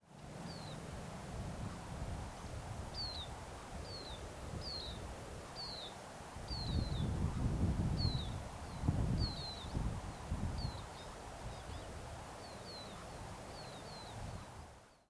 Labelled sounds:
Eurasian Siskin (Spinus spinus)
- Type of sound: call, flight call
- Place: Schlappinerjoch, Gargellen, Bez. Bludenz, Vorarlberg, Austria
- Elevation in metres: 2200
- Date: 2021-10-02 08:25